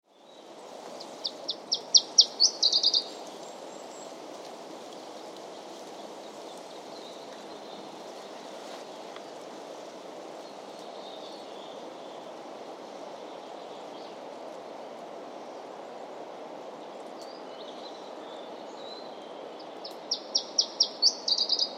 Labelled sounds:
Iberian Chiffchaff (Phylloscopus ibericus)
- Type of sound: song
- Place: Sisalde, Ames, A Coruña, Galicia, Spain
- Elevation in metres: 30
- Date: 2022-03-17 16:30